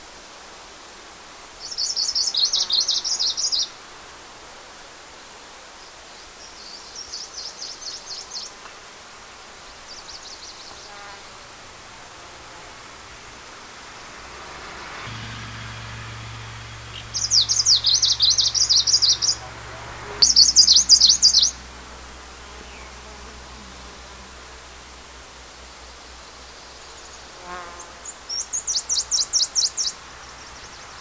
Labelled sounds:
Greenish Warbler (Phylloscopus trochiloides)
- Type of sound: song
- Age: adult
- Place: Wolong National Park, Sichuan, China
- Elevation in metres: 1900
- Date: 2016-06-07 11:00